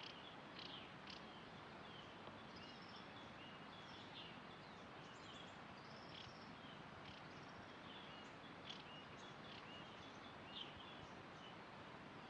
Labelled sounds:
White-throated Wren-Babbler (Napothera pasquieri)